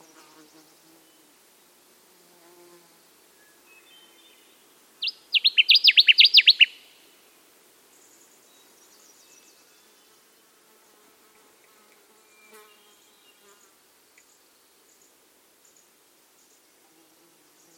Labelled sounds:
Connecticut Warbler (Oporornis agilis)
- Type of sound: song